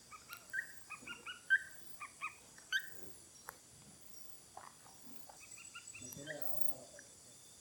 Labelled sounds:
Short-tailed Nighthawk (Lurocalis semitorquatus)
- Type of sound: song
- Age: adult
- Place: Laguna del Lagarto Lodge, Boca Tapada, Alajuela, Costa Rica., Costa Rica
- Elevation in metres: 60
- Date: 2020-12-02 17:30